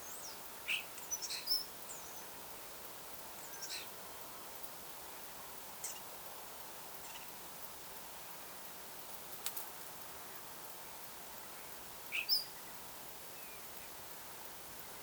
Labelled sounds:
Common Starling (Sturnus vulgaris)